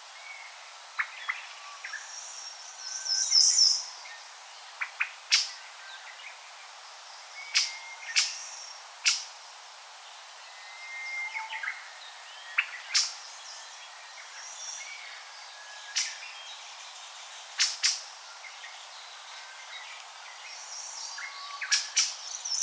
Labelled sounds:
Izu Thrush (Turdus celaenops)
- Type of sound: call